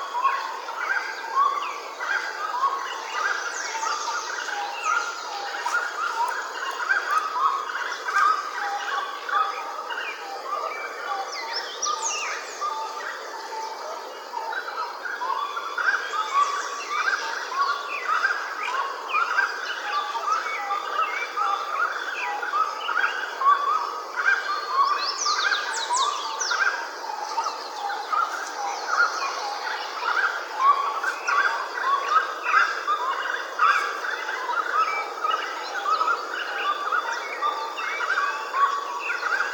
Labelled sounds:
Grey-cowled Wood Rail (Aramides cajaneus)
- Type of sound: song